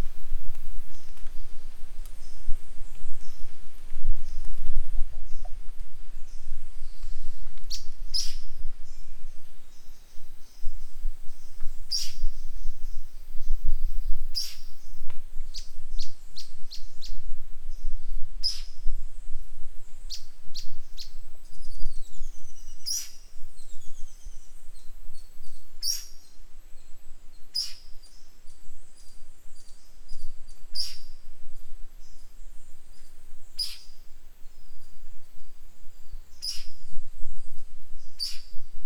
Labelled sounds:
Plain-brown Woodcreeper (Dendrocincla fuliginosa)
- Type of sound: song